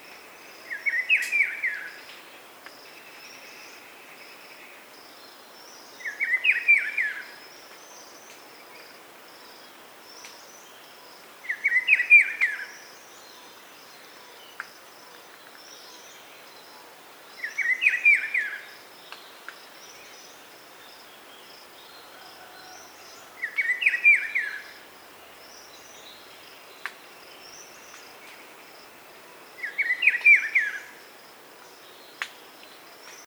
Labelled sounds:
Rufous-browed Peppershrike (Cyclarhis gujanensis)
- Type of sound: song